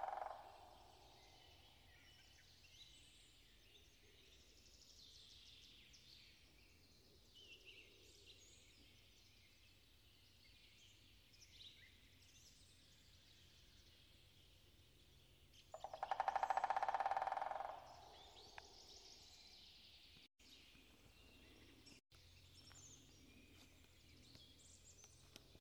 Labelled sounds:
White-backed Woodpecker (Dendrocopos leucotos)
- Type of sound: drumming